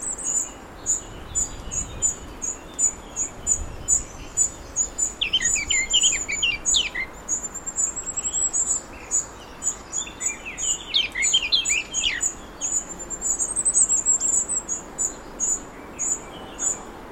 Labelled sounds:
Common Firecrest (Regulus ignicapilla)
- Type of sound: call